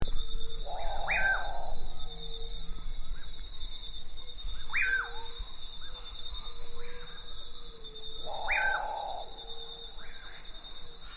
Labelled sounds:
Great Potoo (Nyctibius grandis)
- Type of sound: song
- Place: Pantanal Wildlife Center, MT, Brazil
- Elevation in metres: 110
- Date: 2011-09-04 05:20
- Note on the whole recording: Bird singing from tall grass/large shrubby area off-trail. "Background" Pauraque is louder than the Potoo, unfortunately. Habitat is tropical deciduous woodland